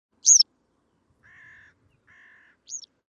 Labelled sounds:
Western Yellow Wagtail (Motacilla flava)
- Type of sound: alarm call, call, flight call
- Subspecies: flava
- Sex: male
- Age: adult
- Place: Gmina Leszno (near Leszno), Powiat warszawski zachodni, mazowieckie, Poland
- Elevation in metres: 90
- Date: 2015-05-12 11:00
- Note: on Goshawk